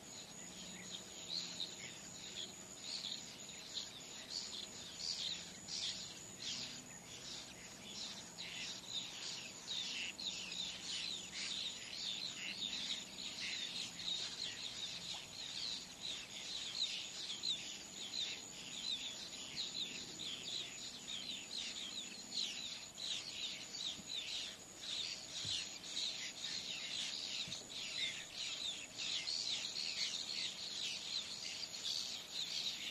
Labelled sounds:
Whiskered Tern (Chlidonias hybrida)